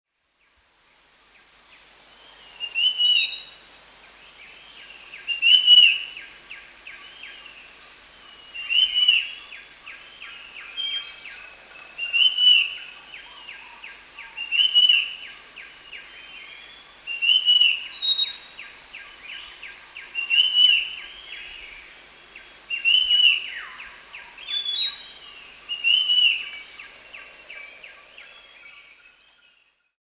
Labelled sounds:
Puff-throated Babbler (Pellorneum ruficeps)
- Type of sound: song
- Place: Seima Biodiversity Conservation Area, Cambodia
- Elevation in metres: 400